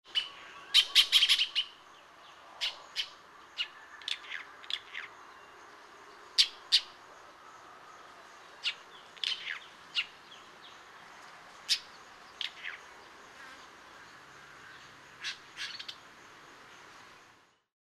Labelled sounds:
Northern Puffback (Dryoscopus gambensis)
- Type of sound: call
- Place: Kombo Central, West Coast Region, Gambia
- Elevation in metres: 20
- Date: 2018-06-17 10:00